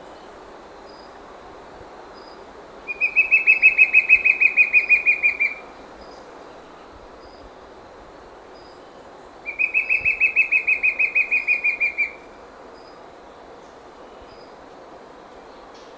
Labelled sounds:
Western Fire-eye (Pyriglena maura)
- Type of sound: song